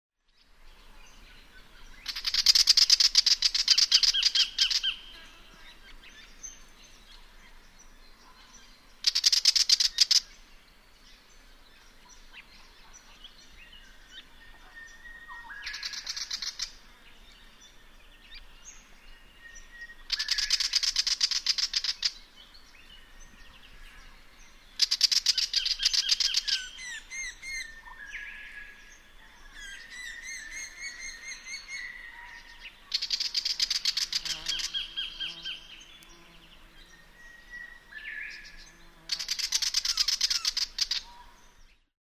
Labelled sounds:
Willie Wagtail (Rhipidura leucophrys)
- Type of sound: call
- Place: Hattah-Kulkyne National Park, Australia
- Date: 2023-10-20 10:00